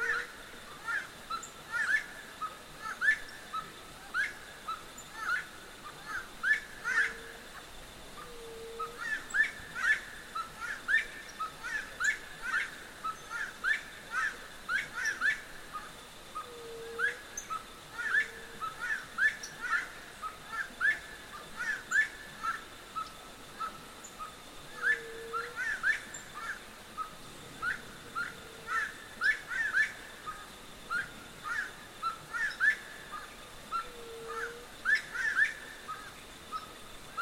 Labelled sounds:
Slaty-breasted Wood Rail (Aramides saracura)
- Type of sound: song